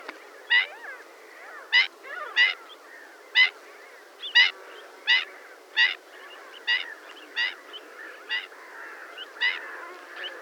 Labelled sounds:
Black-winged Stilt (Himantopus himantopus)
- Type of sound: flight call
- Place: Camargue Natural Regional Park (near Arles), Bouches-du-Rhône, Provence-Alpes-Côte d'Azur, France
- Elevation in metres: 0
- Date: 2021-03-28 12:30